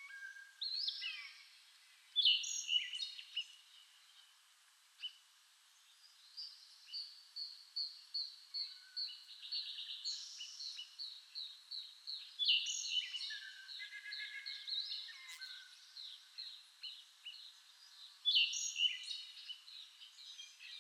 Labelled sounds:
Orange-billed Nightingale-Thrush (Catharus aurantiirostris)
- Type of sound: song